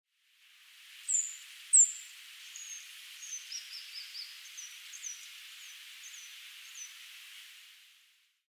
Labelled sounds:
Bar-tailed Treecreeper (Certhia himalayana)
- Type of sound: call
- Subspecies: yunnanensis
- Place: Heilongtan Park, Lijiang, Yunnan, China
- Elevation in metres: 2400
- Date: 2021-07-12 14:30